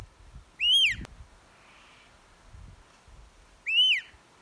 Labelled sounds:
Tristram's Starling (Onychognathus tristramii)
- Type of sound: call, song
- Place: Tawi Atair, Dhofar Governorate, Oman
- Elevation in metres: 650
- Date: 2023-01-11 10:00